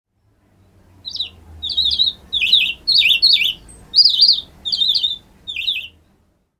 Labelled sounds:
Black-crested Finch (Lophospingus pusillus)
- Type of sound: song
- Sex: male
- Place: Quilmes, Quilmes, Buenos Aires, Argentina
- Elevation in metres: 20
- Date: 2012-11-05 11:00
- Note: In captivity